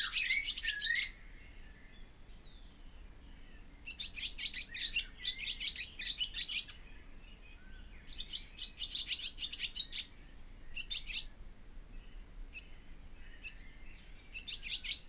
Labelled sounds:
Barn Swallow (Hirundo rustica)
- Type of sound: song